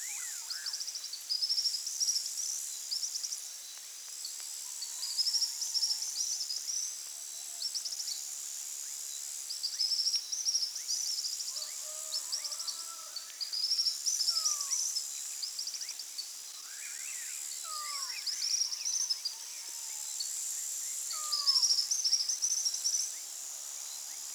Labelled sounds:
Tropical Kingbird (Tyrannus melancholicus)
- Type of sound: dawn song